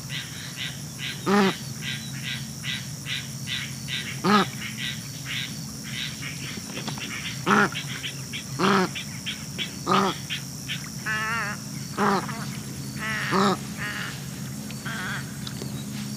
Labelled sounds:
American White Ibis (Eudocimus albus)